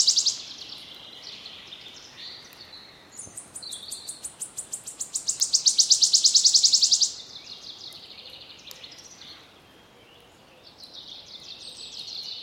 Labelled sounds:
Wood Warbler (Phylloscopus sibilatrix)
- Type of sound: song